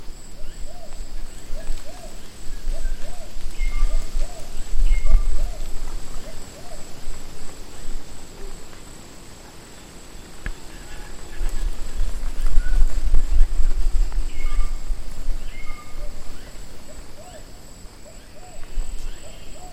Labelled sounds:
Spangled Drongo (Dicrurus bracteatus)
- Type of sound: call
- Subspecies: morotensis
- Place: Jalan Logging Besar, East Morotai, Morotai Island, North Maluku, Indonesia
- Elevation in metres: 820
- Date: 2014-07-03 07:04